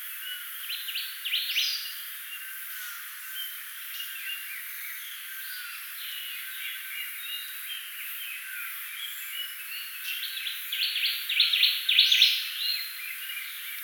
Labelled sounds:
Evergreen Forest Warbler (Bradypterus lopezi)
- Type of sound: song